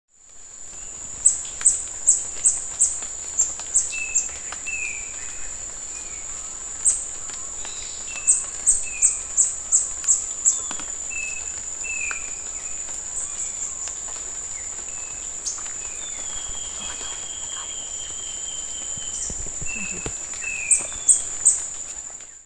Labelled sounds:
Checker-throated Stipplethroat (Epinecrophylla fulviventris)
- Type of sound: song
- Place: Buenaventura (near San Cipriano), Buenaventura, Valle del Cauca, Colombia
- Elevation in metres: 80
- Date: 2019-12-09 08:30